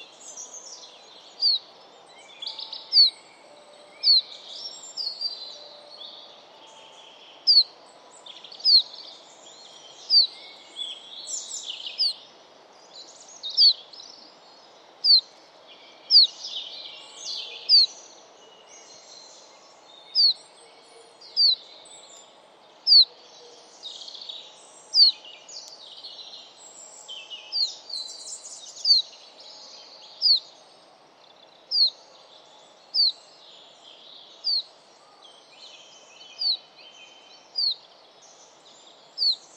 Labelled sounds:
Iberian Chiffchaff (Phylloscopus ibericus)
- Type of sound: call